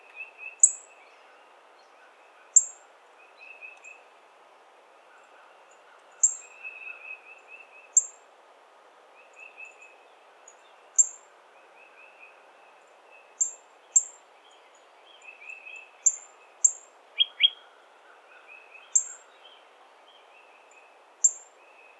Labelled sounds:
Northern Cardinal (Cardinalis cardinalis)
- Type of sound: call, subsong
- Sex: male
- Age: adult
- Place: Chapel Hill, Orange County, North Carolina, United States
- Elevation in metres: 80
- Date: 2024-02-01 08:30